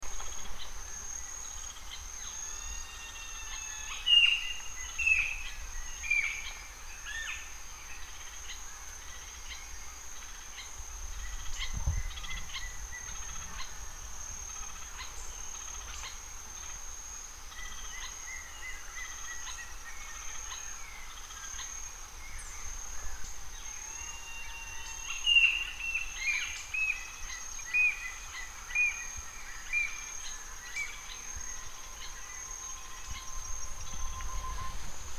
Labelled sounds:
White-throated Woodcreeper (Xiphocolaptes albicollis)
- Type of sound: song
- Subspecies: albicollis
- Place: Forestal Belga (Cruce Caballero), San Pedro, Misiones, Argentina
- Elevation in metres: 420
- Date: 2019-10-12 10:00
- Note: BLL523-24 "AVES ARGENTINAS/AOP Inventario Fauna"